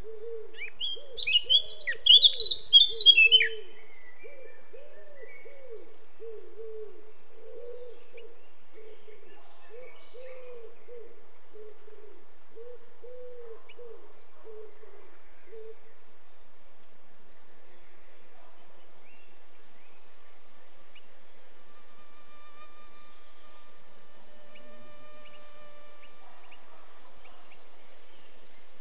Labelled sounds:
Eurasian Blackcap (Sylvia atricapilla)
- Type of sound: song